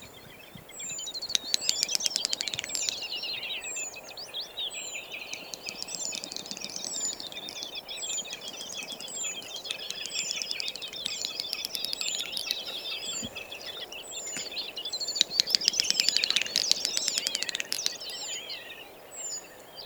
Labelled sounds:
Great Snipe (Gallinago media)
- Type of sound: lekking display male